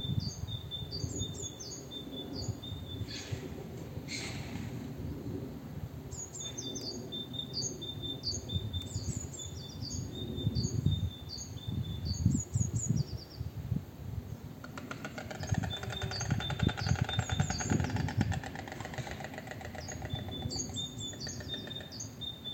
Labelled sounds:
Great Tit (Parus major)